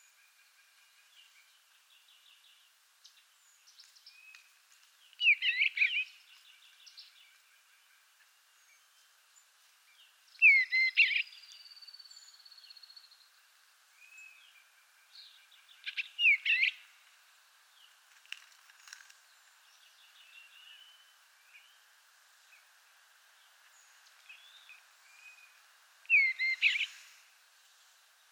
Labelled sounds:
Eastern Bluebird (Sialia sialis)
- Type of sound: song